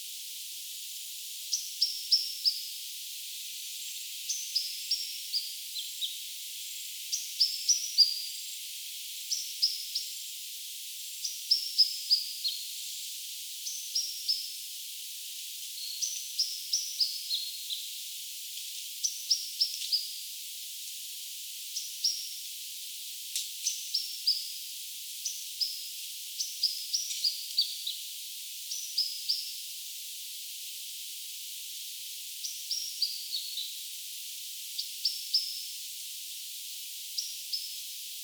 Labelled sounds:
Olive Sunbird (Cyanomitra olivacea)
- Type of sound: call